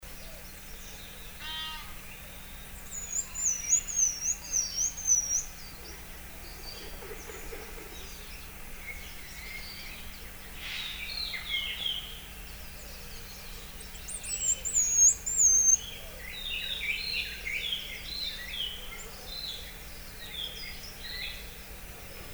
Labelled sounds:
African Spotted Creeper (Salpornis salvadori)
- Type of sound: song
- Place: Hawassa, Sidama, Southern Nations, Nationalities, and People's Region, Ethiopia
- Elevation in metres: 1700
- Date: 2011-11-16 06:46
- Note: Approx. 15m distance, up um in a tree, moving about trunk and bigger branches